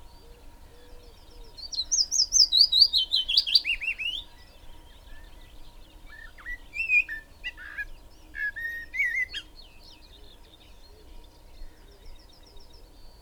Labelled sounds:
Willow Warbler (Phylloscopus trochilus)
- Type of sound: song